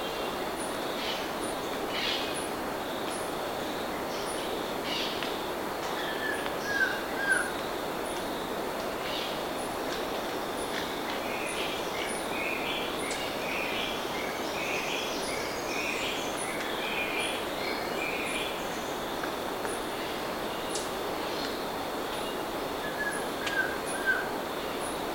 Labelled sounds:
Chestnut-capped Brushfinch (Arremon brunneinucha)
- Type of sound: song